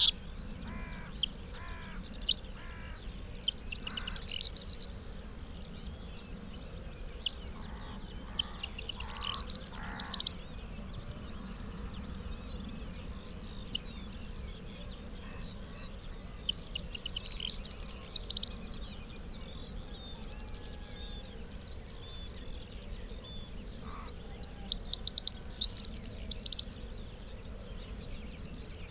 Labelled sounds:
Corn Bunting (Emberiza calandra)